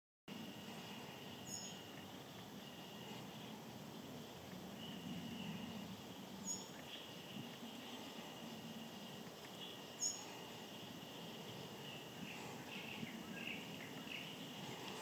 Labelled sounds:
White-throated Rock Thrush (Monticola gularis)
- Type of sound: call
- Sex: male
- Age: adult
- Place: 秦山, China
- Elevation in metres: 100
- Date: 2023-05-12 13:00